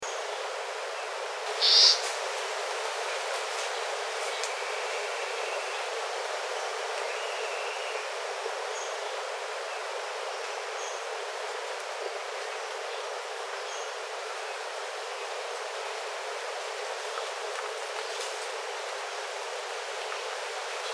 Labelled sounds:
Broad-billed Flycatcher (Myiagra ruficollis)
- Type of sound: song
- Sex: male
- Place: Tanimbar Islands: Site 1 Yamdena, Maluku, Indonesia
- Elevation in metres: 40
- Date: 2012-08-20 08:45